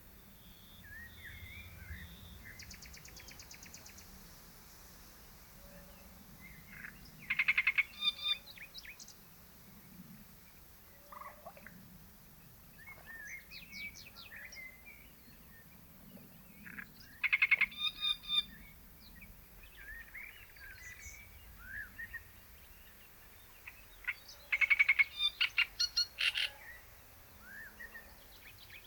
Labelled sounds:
Great Reed Warbler (Acrocephalus arundinaceus)
- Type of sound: song